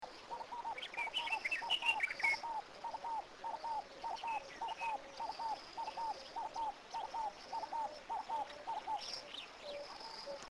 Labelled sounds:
Vinaceous Dove (Streptopelia vinacea)
- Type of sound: song
- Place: Botanical Gardens, University of Ghana, Accra, Ghana
- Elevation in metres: 70
- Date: 2013-07-02 07:30
- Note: I'm interested in the repetitive call in the background